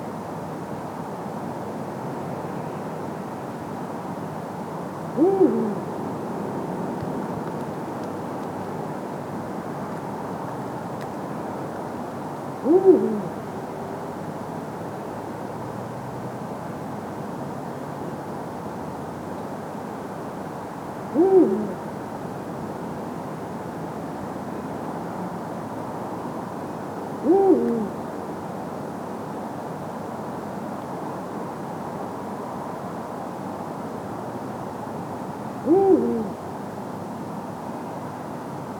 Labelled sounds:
Eurasian Eagle-Owl (Bubo bubo)
- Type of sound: song